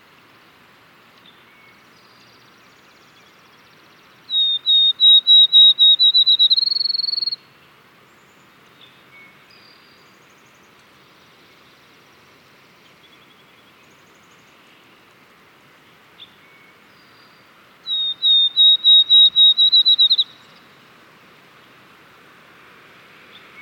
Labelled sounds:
Field Sparrow (Spizella pusilla)
- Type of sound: song